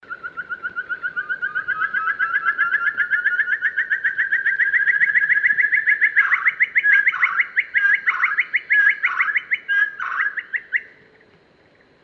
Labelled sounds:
Ferruginous Partridge (Caloperdix oculeus)
- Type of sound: song
- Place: Kaeng Krachan National Park, Ban Krang, KM 15-18, Phetchaburi, Thailand
- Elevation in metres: 320
- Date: 2015-03-12 15:30